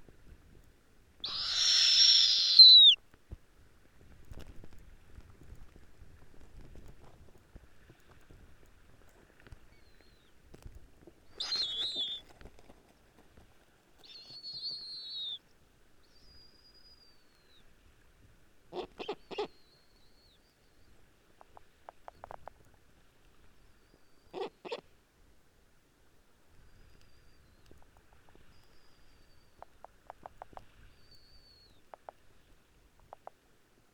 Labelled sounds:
Snowy Owl (Bubo scandiacus)